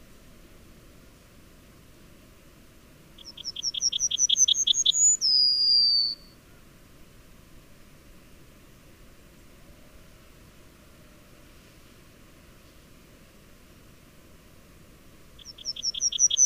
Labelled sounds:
Pine Bunting (Emberiza leucocephalos)
- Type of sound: song